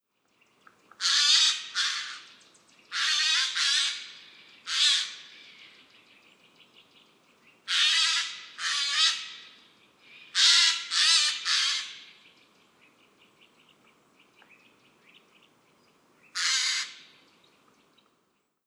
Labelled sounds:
Eurasian Jay (Garrulus glandarius)
- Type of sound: call
- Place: Överrödå, Umeå, Västerbottens län, Sweden
- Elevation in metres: 280
- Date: 2021-10-11 07:00